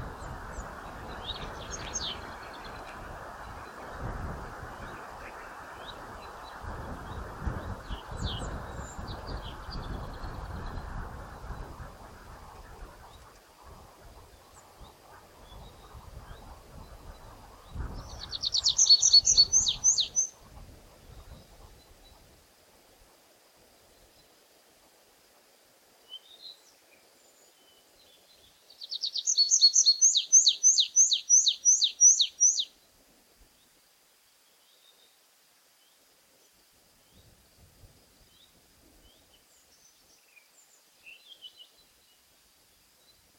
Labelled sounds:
Semicollared Flycatcher (Ficedula semitorquata)
- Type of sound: song